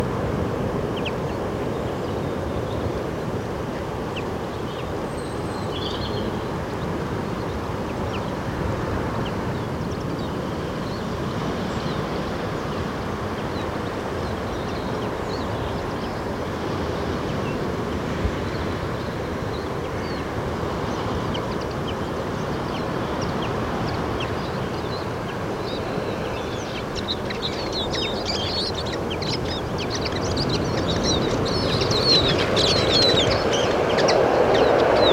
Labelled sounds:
Eurasian Siskin (Spinus spinus)
- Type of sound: flight call
- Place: Ireland (near Tara Hill), Wexford, County Wexford, Ireland
- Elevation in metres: 240
- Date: 2021-10-29 09:00